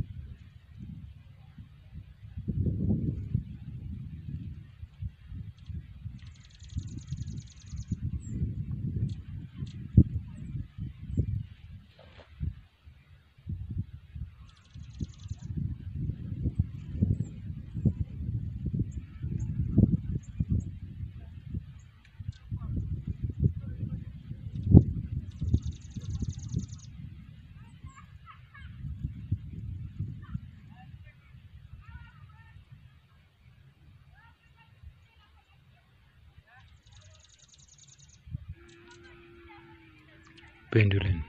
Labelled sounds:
Mouse-colored Penduline Tit (Anthoscopus musculus)
- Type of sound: call